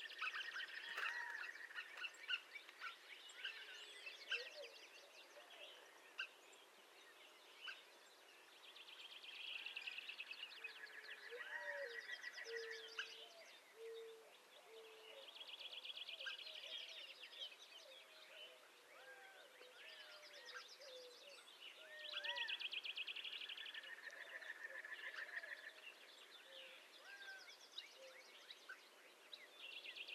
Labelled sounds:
Canyon Towhee (Melozone fusca)